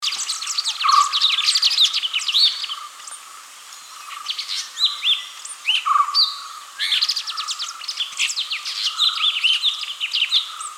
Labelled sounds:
Golden-fronted Leafbird (Chloropsis aurifrons)
- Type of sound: birds present
- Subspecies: insularis
- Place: Thattekad Bird Sanctuary nr Periyar River, Ernakulam, Kerala 60 song, India
- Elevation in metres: 4
- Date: 2016-02-02 09:49